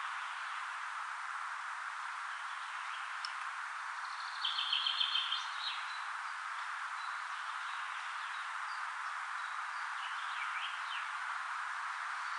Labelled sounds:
Common Chaffinch (Fringilla coelebs)
- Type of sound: song